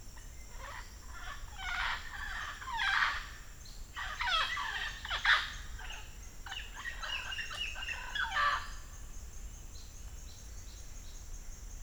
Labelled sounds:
Southern Mealy Amazon (Amazona farinosa)
- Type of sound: song